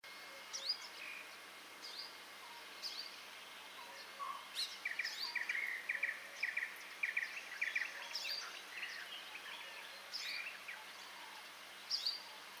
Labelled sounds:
Blue-eared Barbet (Psilopogon duvaucelii)
- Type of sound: call
- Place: ตำบล บางม่วง, อำเภอ ตะกั่วป่า, พังงา, Thailand
- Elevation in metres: 10
- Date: 2019-02-24 08:53